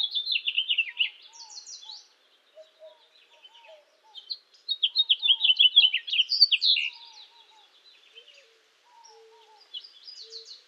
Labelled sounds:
House Finch (Haemorhous mexicanus)
- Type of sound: song